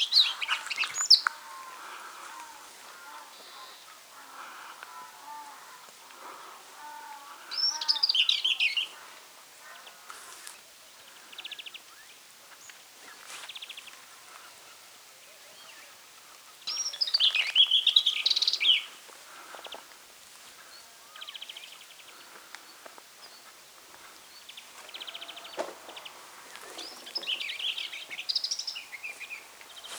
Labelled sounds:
Lesser Whitethroat (Curruca curruca)
- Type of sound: song